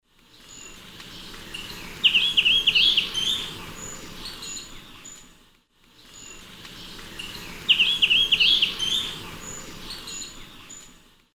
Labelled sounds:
Black-and-white Becard (Pachyramphus albogriseus)
- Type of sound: song
- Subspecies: salvini
- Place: Guayas: Cerro Blanco, Ecuador
- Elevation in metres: 100